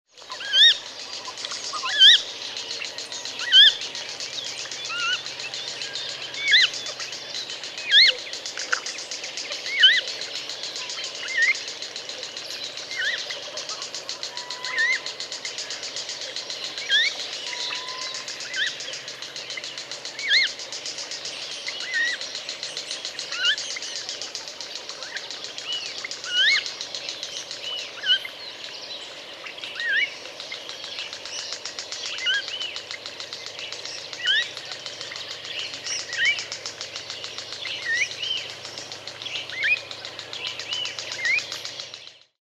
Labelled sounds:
Red-gartered Coot (Fulica armillata)